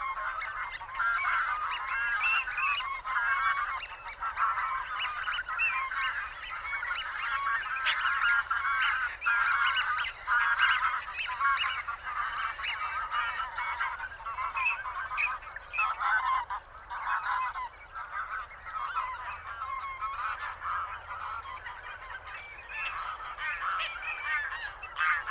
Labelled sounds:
Eurasian Teal (Anas crecca)
- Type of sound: display calls